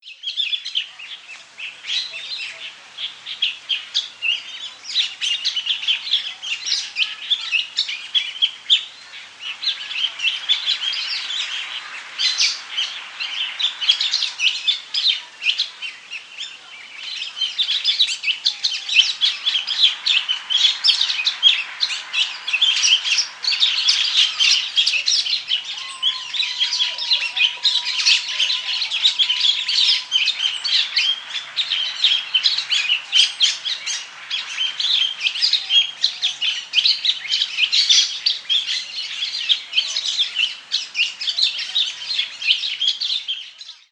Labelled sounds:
Black Bulbul (Hypsipetes leucocephalus)
- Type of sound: call
- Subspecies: leucocephalus
- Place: Guangzhou Shi, Guangdong Sheng, China
- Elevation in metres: 50
- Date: 2019-12-21 10:30